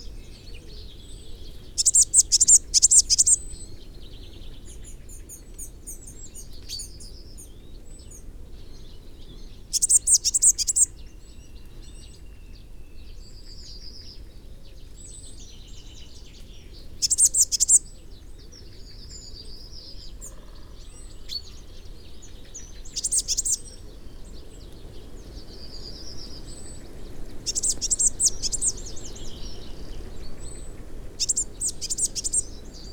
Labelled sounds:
Eurasian Blue Tit (Cyanistes caeruleus)
- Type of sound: call